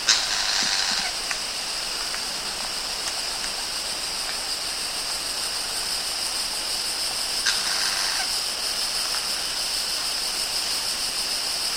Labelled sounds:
Whitehead's Broadbill (Calyptomena whiteheadi)
- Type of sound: song